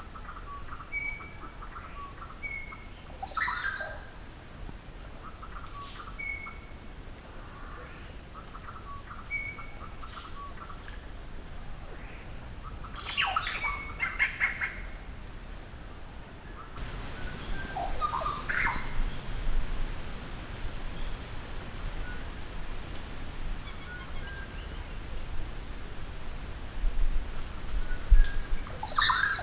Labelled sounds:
Yellow-rumped Cacique (Cacicus cela)
- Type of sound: song